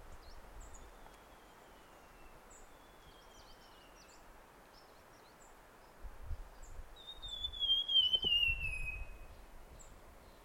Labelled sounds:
Grey Sibia (Heterophasia gracilis)
- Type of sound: song